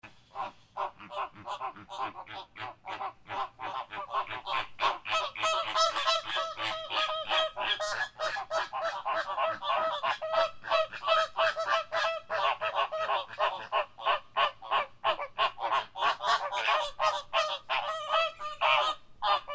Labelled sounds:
American Flamingo (Phoenicopterus ruber)
- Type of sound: call
- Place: Playa del Carmen, Solidaridad, Quintana Roo, Mexico
- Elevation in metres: 0
- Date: 2023-04-27 07:30